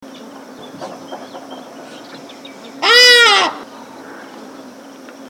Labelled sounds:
Hadada Ibis (Bostrychia hagedash)
- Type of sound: call
- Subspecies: hagedash
- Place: Benfontijn Gamereserve, Lejweleputswa, Free State, South Africa
- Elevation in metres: 1200
- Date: 2013-01-22